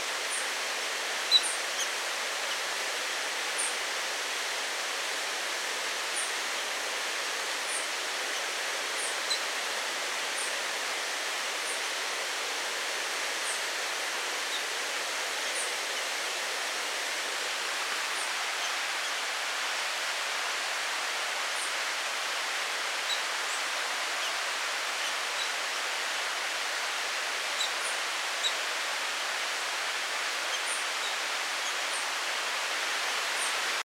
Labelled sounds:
Orange-banded Flycatcher (Nephelomyias lintoni)
- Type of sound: call